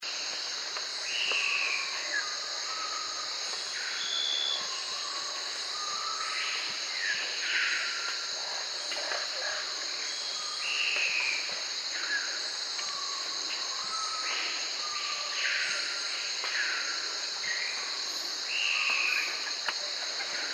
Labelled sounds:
Double-banded Pygmy Tyrant (Lophotriccus vitiosus)
- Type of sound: call
- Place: Rio Javarí, AM. Reserva Natural Palmarí, Brazil
- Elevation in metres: 80
- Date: 2003-09-19 07:30